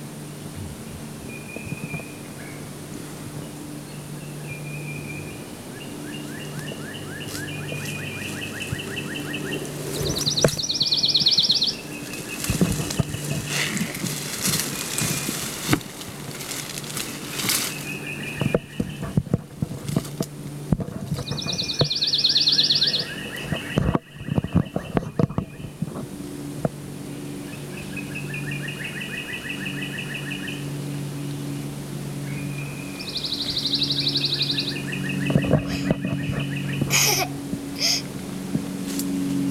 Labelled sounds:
Pine Warbler (Setophaga pinus)
- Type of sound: song